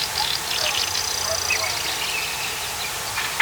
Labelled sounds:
Pallas's Grasshopper Warbler (Helopsaltes certhiola)
- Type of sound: flight call, nocturnal flight call
- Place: Kabansky District, Buryatiya Republits, Russian Federation
- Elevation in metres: 460
- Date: 2019-06-22 00:00